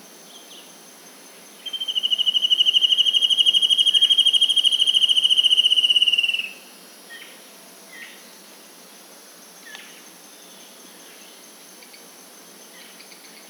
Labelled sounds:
Spot-backed Antshrike (Hypoedaleus guttatus)
- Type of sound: song